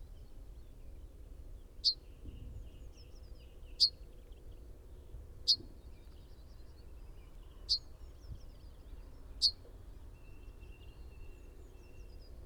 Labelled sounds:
Yellowhammer (Emberiza citrinella)